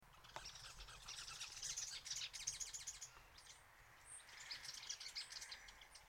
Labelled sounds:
Stripe-headed Sparrow (Peucaea ruficauda)
- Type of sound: song
- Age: adult
- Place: San Agustín Tetlama, Temixco Municipality, Morelos, Mexico
- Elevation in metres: 1300
- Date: 2021-12-15 09:30